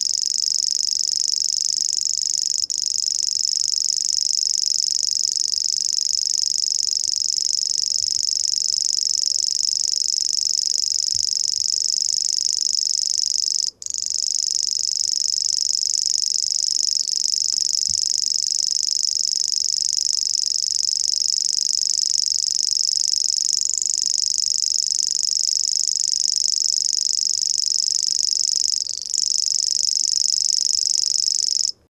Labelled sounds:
Common Grasshopper Warbler (Locustella naevia)
- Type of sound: song